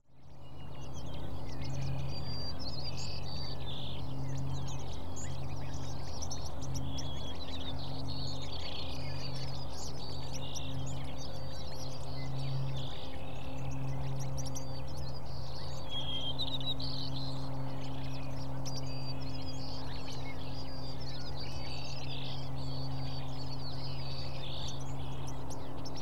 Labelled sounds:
White-crowned Sparrow (Zonotrichia leucophrys)
- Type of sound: song
- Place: Lower Latham, Weld County, Colorado, United States
- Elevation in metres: 1400
- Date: 2016-04-14 06:41
- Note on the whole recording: About 20 birds in a weedy edge to the road between 3 feet up to on the ground